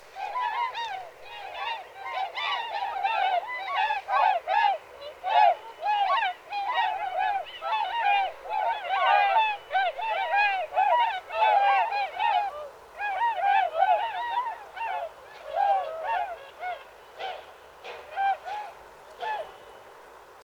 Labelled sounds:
Tundra Swan (Cygnus columbianus)
- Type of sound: call
- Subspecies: bewickii
- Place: Alte Marsch, Cuxhaven, Niedersachsen, Germany
- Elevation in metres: 6
- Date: 2017-02-18
- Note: the recording is intended to convey the impression of distant birds